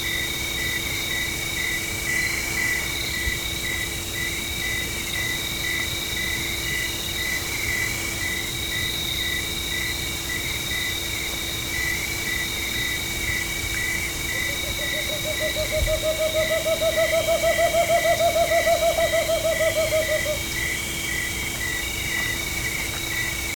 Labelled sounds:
Cinnamon Screech Owl (Megascops petersoni)
- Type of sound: song